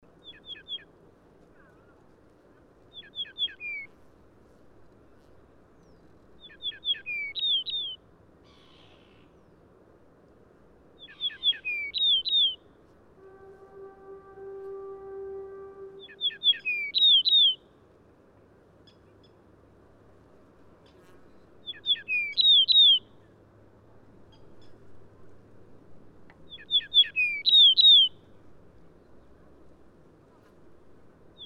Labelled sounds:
Yellow-breasted Bunting (Emberiza aureola)
- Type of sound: song
- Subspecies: aureola
- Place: Mongolia-, Mongolia
- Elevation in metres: 1250
- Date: 2013-06-10 14:54